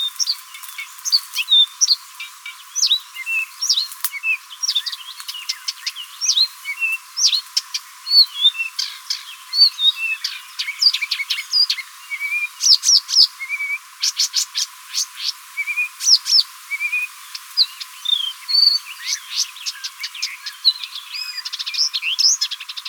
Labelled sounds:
Blyth's Reed Warbler (Acrocephalus dumetorum)
- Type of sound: song